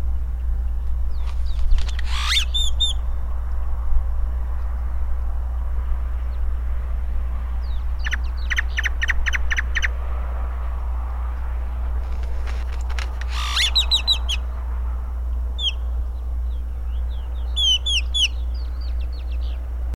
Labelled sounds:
Great-tailed Grackle (Quiscalus mexicanus)
- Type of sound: song